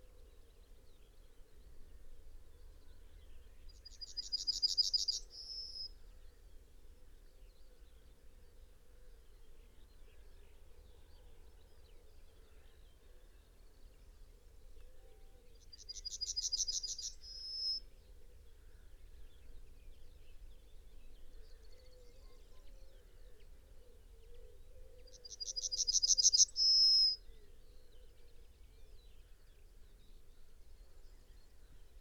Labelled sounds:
Yellowhammer (Emberiza citrinella)
- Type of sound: song